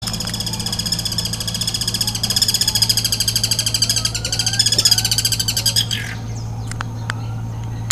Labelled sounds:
Guira Cuckoo (Guira guira)
- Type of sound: song
- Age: adult
- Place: Arenópolis, Goiás, Brazil
- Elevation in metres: 420
- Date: 2021-01-20 07:36
- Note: At municipal cemetery with Amaury Bueno Cardoso